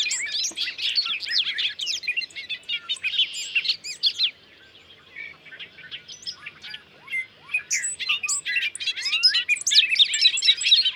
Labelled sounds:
Bobolink (Dolichonyx oryzivorus)
- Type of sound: song